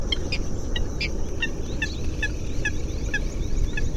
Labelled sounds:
Purple Gallinule (Porphyrio martinica)
- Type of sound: call
- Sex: male
- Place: Minatitlán, Minatitlán, Veracruz, Mexico
- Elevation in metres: 10
- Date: 2015-07-04 08:00